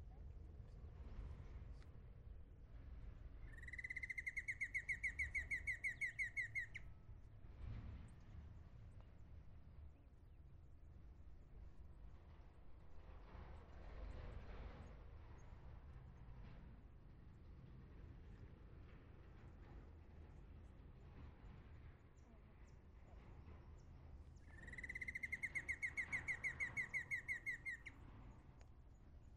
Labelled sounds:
Giant Antshrike (Batara cinerea)
- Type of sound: song